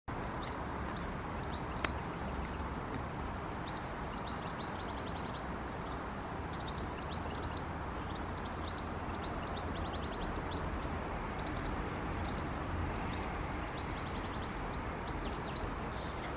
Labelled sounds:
European Goldfinch (Carduelis carduelis)
- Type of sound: song
- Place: Debabarrena (near Mendaro), Gipuzkoa, Euskadi, Spain
- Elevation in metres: 50
- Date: 2021-03-09 11:00
- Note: Cerca de nucleo urbano,ribera,monte mixto